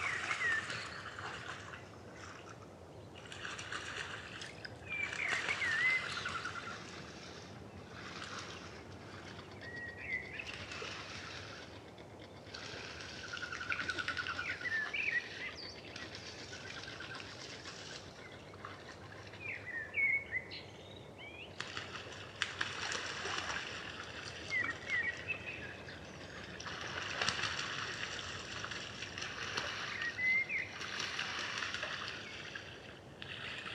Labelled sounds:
Common Goldeneye (Bucephala clangula)